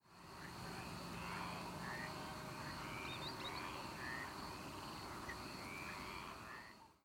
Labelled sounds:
Green Sandpiper (Tringa ochropus)
- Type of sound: flight call, nocturnal flight call
- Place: Villeneuve-lès-Maguelone, Hérault, Occitanie, France
- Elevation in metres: 0
- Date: 2020-06-10 23:30